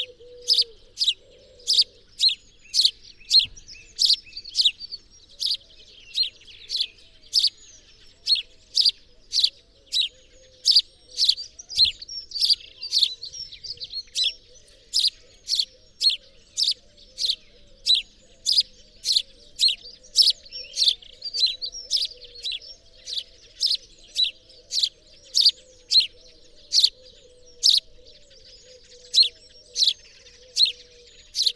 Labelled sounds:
Eurasian Tree Sparrow (Passer montanus)
- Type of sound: call